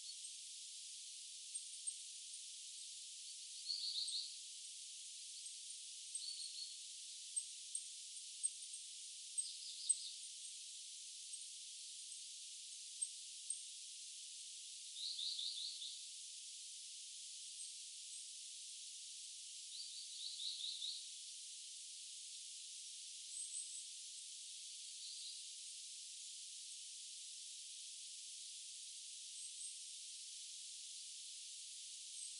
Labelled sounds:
Goldcrest (Regulus regulus)
- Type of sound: call